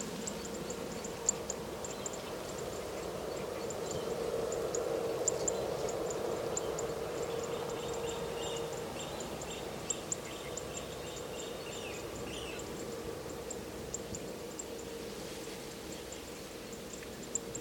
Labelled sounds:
Zitting Cisticola (Cisticola juncidis)
- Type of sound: call